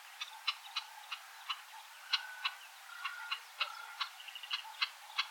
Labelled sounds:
Red-backed Shrike (Lanius collurio)
- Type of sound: alarm call
- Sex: male
- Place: Ditsobotla Local Municipality, Ngaka Modiri Molema, North West, South Africa
- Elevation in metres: 1500
- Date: 2020-01-28 07:30
- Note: Calling while flying from tree to tree